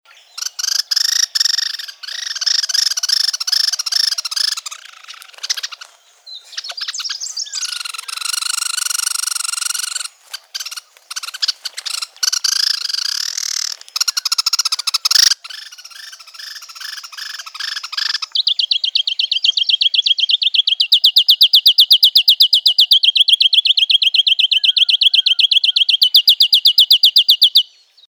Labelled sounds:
Thamnornis (Thamnornis chloropetoides)
- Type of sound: call, song
- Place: Ifaty, Moosa park, Madagascar
- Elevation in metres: 10
- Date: 2012-11-08